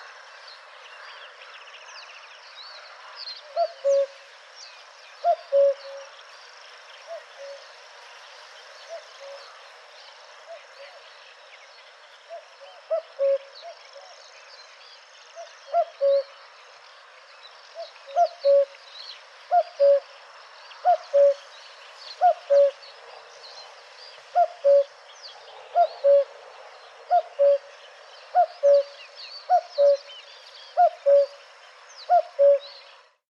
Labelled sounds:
Common Cuckoo (Cuculus canorus)